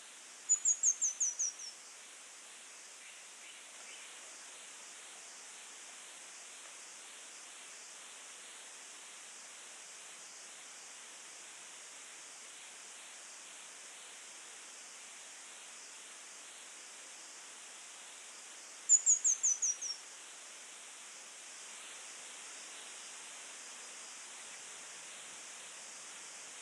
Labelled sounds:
Pin-tailed Manakin (Ilicura militaris)
- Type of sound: song